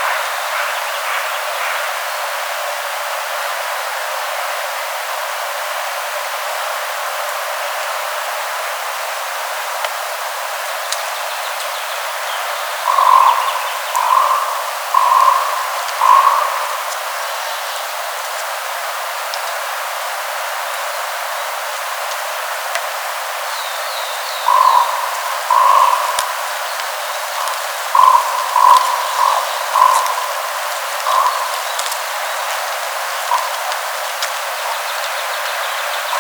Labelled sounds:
Northern Raven (Corvus corax)
- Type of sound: call